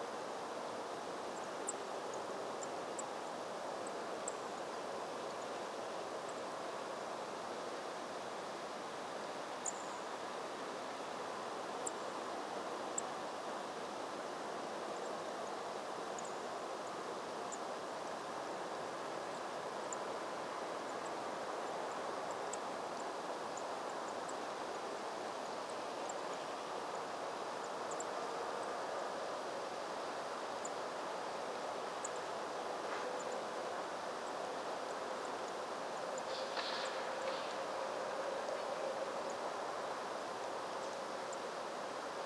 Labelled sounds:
Song Thrush (Turdus philomelos)
- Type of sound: nocturnal flight call